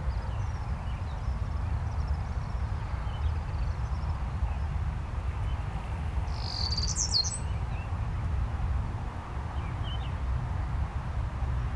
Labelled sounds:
Cinnamon-breasted Bunting (Emberiza tahapisi)
- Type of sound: call